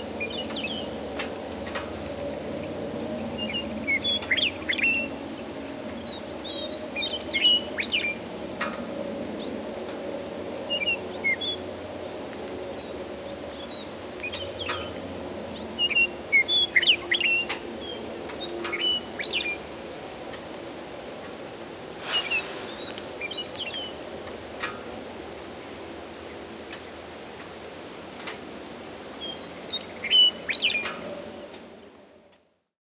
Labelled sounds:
Western Meadowlark (Sturnella neglecta)